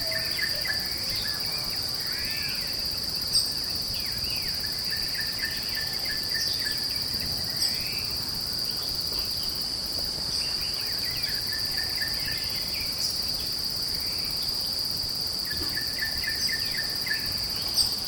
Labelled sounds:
Blue-grey Saltator (Saltator coerulescens)